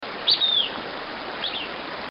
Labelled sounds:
Tropical Pewee (Contopus cinereus)
- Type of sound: song
- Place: Gleba maior Reserva Biológica Estadual do Sassafrás, Doutor Pedrinho, Santa Catarina, Brazil
- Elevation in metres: 920
- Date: 2006-10-12